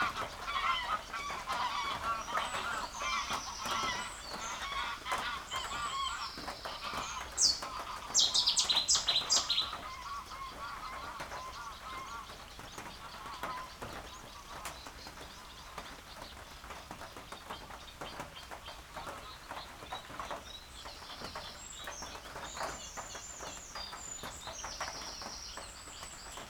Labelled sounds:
Cetti's Warbler (Cettia cetti)
- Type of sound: song